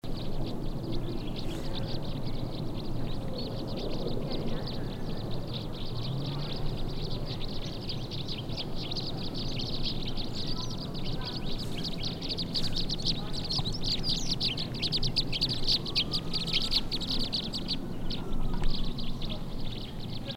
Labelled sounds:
Red Crossbill (Loxia curvirostra)
- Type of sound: flight call
- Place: Jocelyn Hill, Highlands, Vancouver Island, BC, Canada
- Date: 2013-01-19 13:20